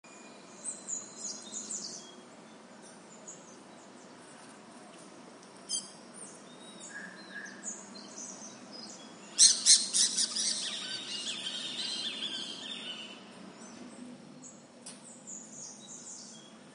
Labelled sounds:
Great Kiskadee (Pitangus sulphuratus)
- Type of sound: song
- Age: adult
- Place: Res. Ducal, bou. Raúl Leoni, urb. Caurimare, mun. Baruta, Ccs, Miranda, Venezuela
- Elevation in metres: 855
- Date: 2019-10-15 16:10
- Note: ecosistema urbano altamente intervenido